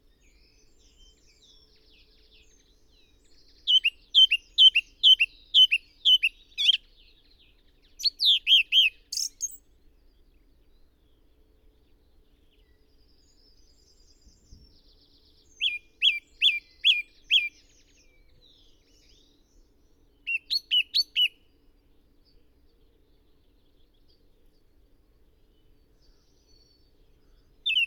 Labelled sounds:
Song Thrush (Turdus philomelos)
- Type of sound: song